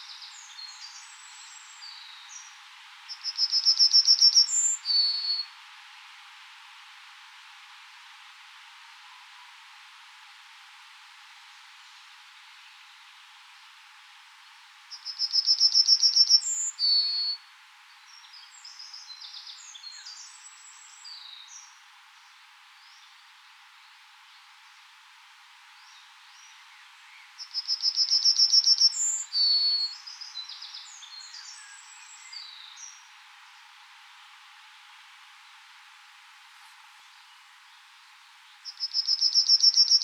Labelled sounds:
Yellowhammer (Emberiza citrinella)
- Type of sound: song